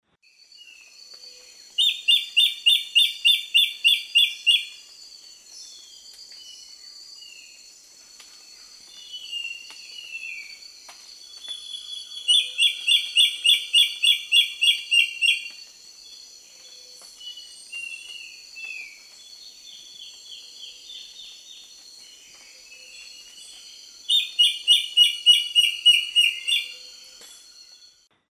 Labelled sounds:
Zeledon's Antbird (Percnostola zeledoni)
- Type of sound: song
- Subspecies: berlepschi
- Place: Esmeraldas: Playa de Oro, village and vicinity, Río Santiago, Ecuador
- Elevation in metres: 60
- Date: 1996-06-21
- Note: Moore et al. 2013: Bird Sounds of Ecuador DVD Immature male and a distant adult. Intervals shortened